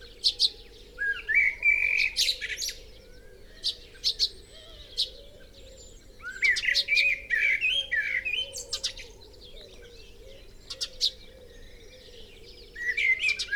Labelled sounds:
Common Blackbird (Turdus merula)
- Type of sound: song